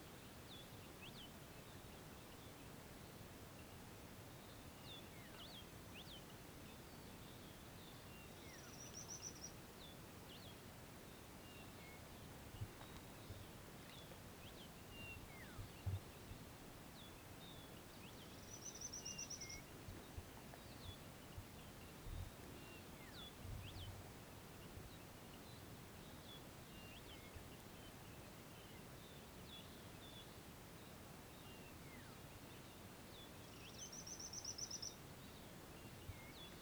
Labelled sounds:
White-browed Spinetail (Hellmayrea gularis)
- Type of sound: call